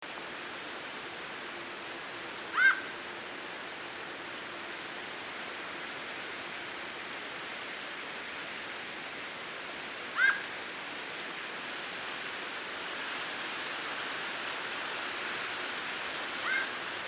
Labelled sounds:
White-necked Thrush (Turdus albicollis)
- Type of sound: call
- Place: Terra de Areia, Rio Grande do Sul, Brazil
- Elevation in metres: 20
- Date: 2011-08-05 14:00